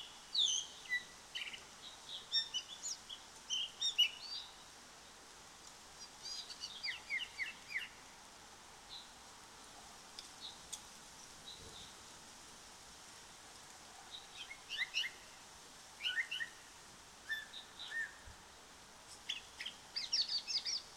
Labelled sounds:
Chinese Blackbird (Turdus mandarinus)
- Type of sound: song